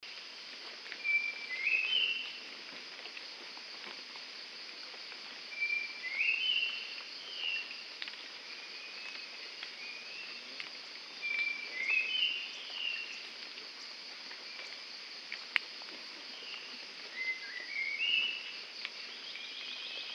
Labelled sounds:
Sulawesi Babbler (Pellorneum celebense)
- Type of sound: song
- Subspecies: celebense
- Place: Tambun, West Dumoga, North Sulawesi, Indonesia
- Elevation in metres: 160
- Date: 2014-08-17 06:41